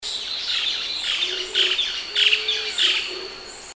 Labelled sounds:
Boat-billed Flycatcher (Megarynchus pitangua)
- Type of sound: call
- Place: Tikal National Park, old airstrip, Peten, Guatemala
- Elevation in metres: 240
- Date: 2013-03-11 07:30